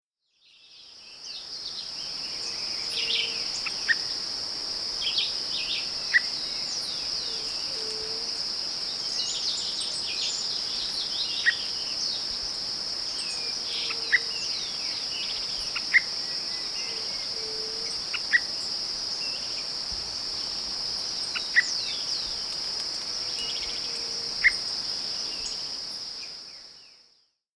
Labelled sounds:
Shear-tailed Grey Tyrant (Muscipipra vetula)
- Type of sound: song
- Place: Anita Garibaldi - Santa Catarina, Brazil
- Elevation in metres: 885
- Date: 2011-12-08 07:14